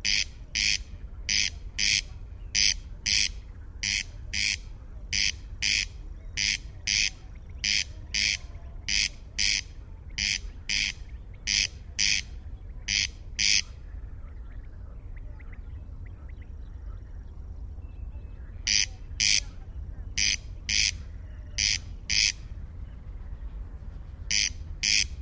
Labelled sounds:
Corn Crake (Crex crex)
- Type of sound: song